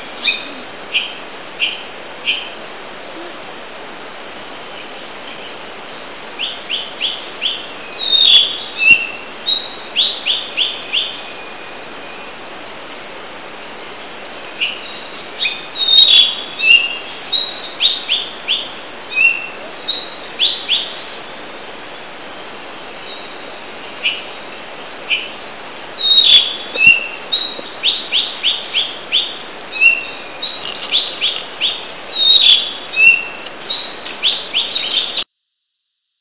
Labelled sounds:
White-tailed Flycatcher (Cyornis concretus)
- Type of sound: song